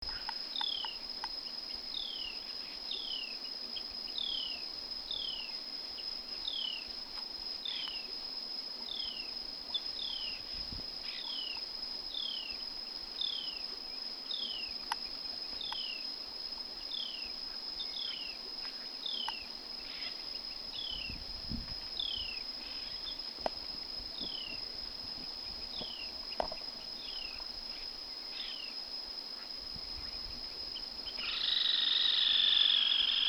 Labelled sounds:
Rufous-sided Crake (Laterallus melanophaius)
- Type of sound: call, song
- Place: Eunápolis, Bahia, Brazil
- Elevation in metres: 200
- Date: 2013-08-15 06:30
- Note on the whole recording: FCF0955 - Fonoteca Casa da Floresta